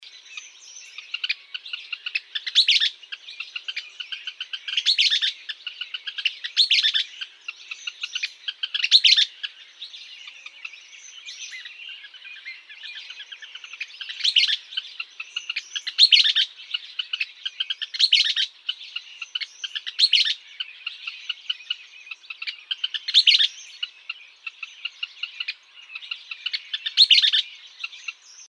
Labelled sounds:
Western Kingbird (Tyrannus verticalis)
- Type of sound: dawn song
- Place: Crow Valley Campground, Pawnee Grasslands, CO, United States
- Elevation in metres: 1500
- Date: 2014-06-04 04:32
- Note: third individual recorded this morning